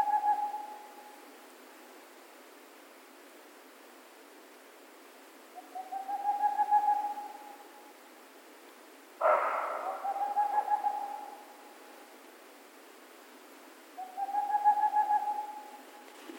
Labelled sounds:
Boreal Owl (Aegolius funereus)
- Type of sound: song